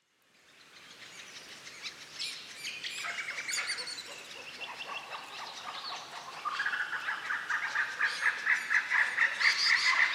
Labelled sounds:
Blue-winged Kookaburra (Dacelo leachii)
- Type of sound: song
- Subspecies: leachii
- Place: Mango Lagoon, Oyala-Thumotang NP, Queensland, Australia
- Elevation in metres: 80
- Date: 2018-08-30 08:00